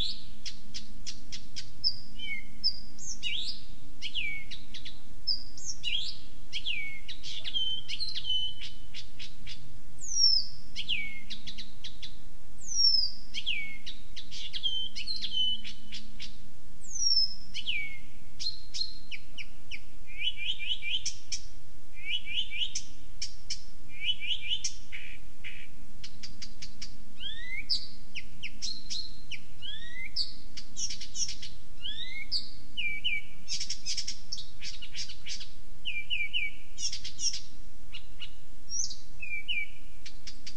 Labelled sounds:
Blyth's Reed Warbler (Acrocephalus dumetorum)
- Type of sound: song